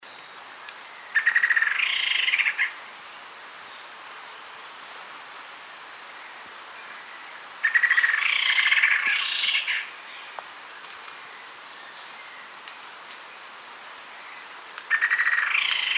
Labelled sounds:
Rusty-winged Antwren (Herpsilochmus frater)
- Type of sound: song
- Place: Fazenda Riachão da Serra, Branquinha, Alagoas, Brazil
- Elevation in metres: 510
- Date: 2004-03-18 6:40
- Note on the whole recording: DCB 469-18